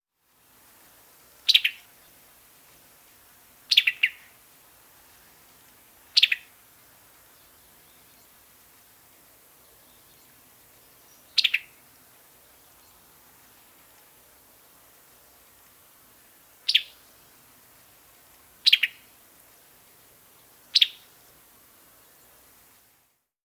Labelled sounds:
Summer Tanager (Piranga rubra)
- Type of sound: call
- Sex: male
- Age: adult
- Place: Madera Canyon area, AZ, United States
- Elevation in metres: 1500
- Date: 2022-05-04 09:19